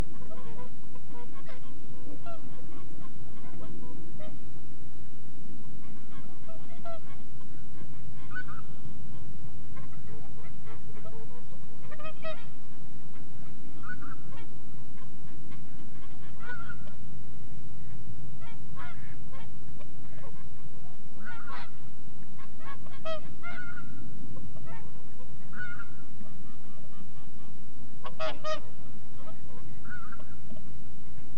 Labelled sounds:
Whooper Swan (Cygnus cygnus)
- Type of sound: nocturnal flight call
- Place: Carne, Wexford, County Wexford, Ireland
- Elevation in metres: 0
- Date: 2022-10-08 00:00